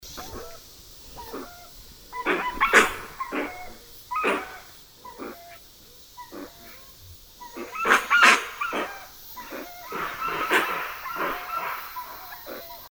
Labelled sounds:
Spix's Guan (Penelope jacquacu)
- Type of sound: call
- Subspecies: jacquacu
- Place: Yasuní Research Station, Parque Nacional Yasuní, Orellana, Ecuador
- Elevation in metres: 280
- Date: 2011-01-10 16:40